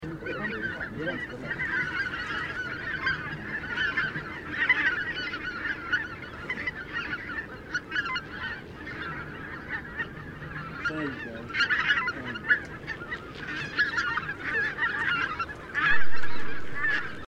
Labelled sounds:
Greater White-fronted Goose (Anser albifrons)
- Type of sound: flight call
- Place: Sint-Laureins, Oost-Vlaanderen, Vlaanderen, Belgium
- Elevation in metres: 0
- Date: 2018-02-01 17:00